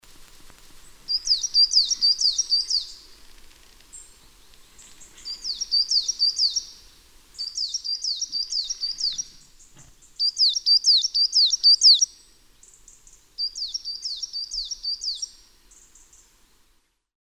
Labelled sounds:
Coal Tit (Periparus ater)
- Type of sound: song
- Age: adult
- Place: Het Riels Hoefke (near Goirle), Goirle, Noord-Brabant, Netherlands
- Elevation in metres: 20
- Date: 2020-10-11 15:00
- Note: niet gezien